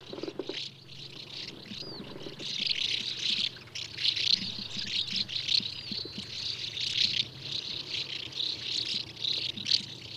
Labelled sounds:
Siberian House Martin (Delichon lagopodum)
- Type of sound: call
- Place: Khovsgol Lake, Mongolia
- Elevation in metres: 1700
- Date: 2005-06-20 08:00
- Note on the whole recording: Foraging over clearing